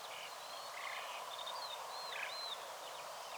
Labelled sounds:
Eurasian Skylark (Alauda arvensis)
- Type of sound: call, flight call
- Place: Hov, Uppsala, Uppsala län, Sweden
- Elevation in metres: 30
- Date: 2024-03-07 12:03